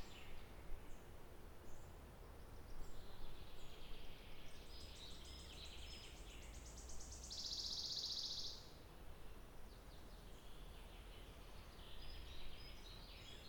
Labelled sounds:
Wood Warbler (Phylloscopus sibilatrix)
- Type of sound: song